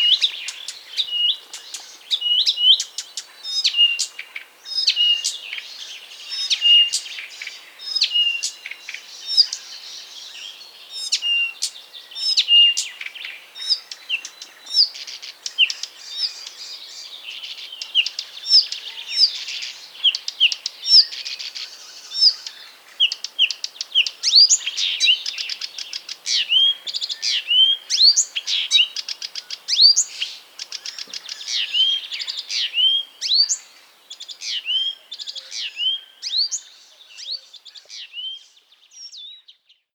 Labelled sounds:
Blyth's Reed Warbler (Acrocephalus dumetorum)
- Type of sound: song